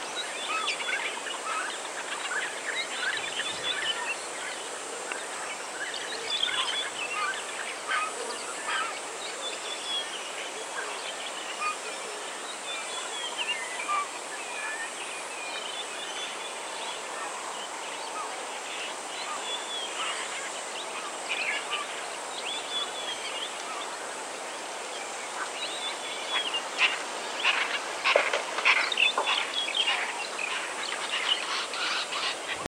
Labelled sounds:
White-backed Vulture (Gyps africanus)
- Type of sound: begging call